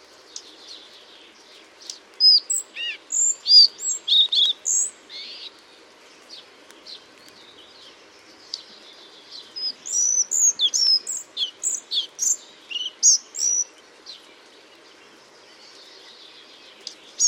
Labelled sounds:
Collared Flycatcher (Ficedula albicollis)
- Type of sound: song